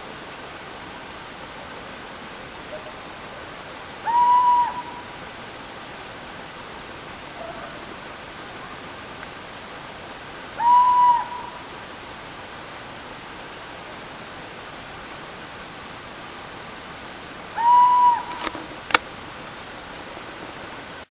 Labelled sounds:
Little Owl (Athene noctua)
- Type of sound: song